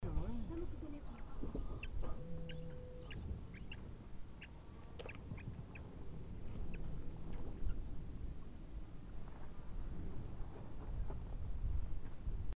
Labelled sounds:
Silvery Grebe (Podiceps occipitalis)
- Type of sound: call
- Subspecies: juninensis
- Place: Laguna de Huancar, Abra Pampa, Jujuy, Argentina
- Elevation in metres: 3500
- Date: 2012-02-12 15:00